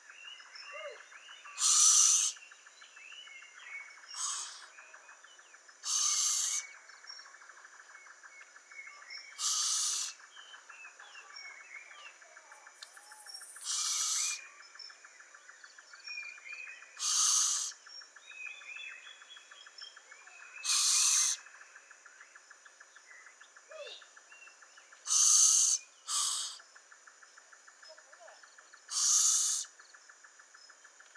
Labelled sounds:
Collared Scops Owl (Otus lettia)
- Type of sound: call
- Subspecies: erythrocampe
- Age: adult, juvenile
- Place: Pak Sha O, Sai Kung District, New Territories, Hong Kong, China
- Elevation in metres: 70
- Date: 2021-04-22 19:00
- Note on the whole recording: Evergreen broadleaf secondary forest. Juvenile in nest, adult nearby. Normalised, 10dB NR, 24dB HP 600Hz